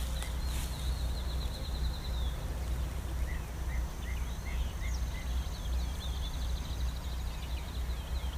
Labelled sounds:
Field Sparrow (Spizella pusilla)
- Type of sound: song
- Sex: male
- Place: Bunched Arrowhead Heritage Preserve, United States
- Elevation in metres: 300
- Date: 2017-06-02 18:30